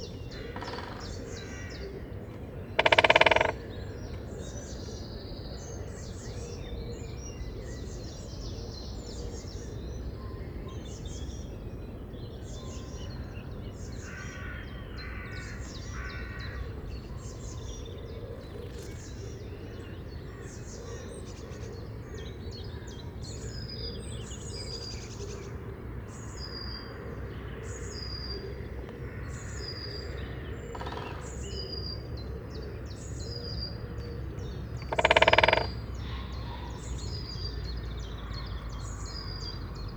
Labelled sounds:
Great Spotted Woodpecker (Dendrocopos major)
- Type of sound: drumming